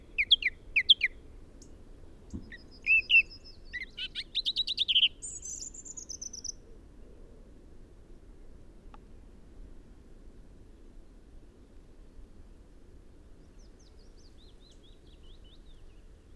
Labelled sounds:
Song Thrush (Turdus philomelos)
- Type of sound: song
- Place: Ryedale District (near West Lutton), North Yorkshire, England, United Kingdom
- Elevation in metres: 100
- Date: 2017-06-17 08:13